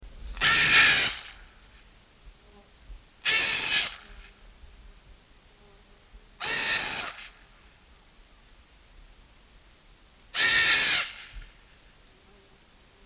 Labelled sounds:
Red-and-green Macaw (Ara chloropterus)
- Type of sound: call
- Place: Cristalino Jungle Lodge, MT, Brazil
- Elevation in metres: 240
- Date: 2004-06-05
- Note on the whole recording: Previously published on AVoCet as AV10134. Certainty: 100%. ID determined by: seen. GPS: Google Earth